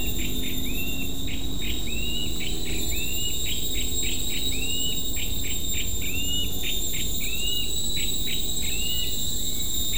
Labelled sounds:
Puff-throated Babbler (Pellorneum ruficeps)
- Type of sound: alarm call
- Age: adult
- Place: Kho Hong (near Tambon Kho Hong), Amphoe Hat Yai, Chang Wat Songkhla, Thailand
- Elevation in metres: 220
- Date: 2023-09-17 06:00